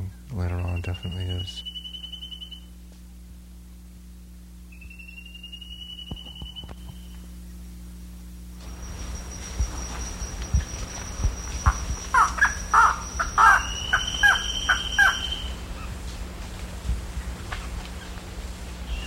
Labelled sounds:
Manu Antbird (Cercomacra manu)
- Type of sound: song